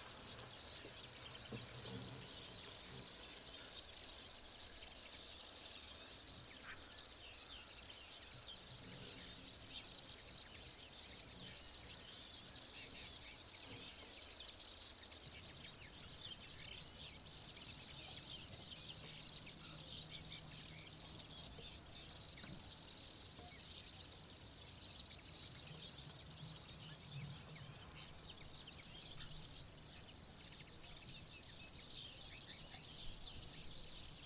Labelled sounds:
European Serin (Serinus serinus)
- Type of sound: call